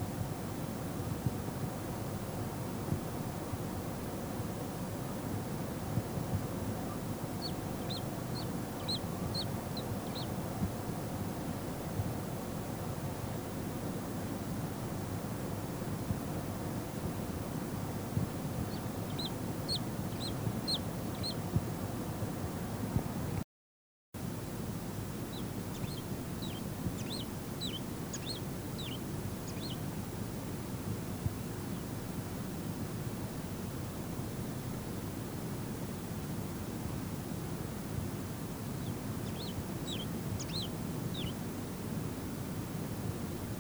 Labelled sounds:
Peruvian Sierra Finch (Phrygilus punensis)
- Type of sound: song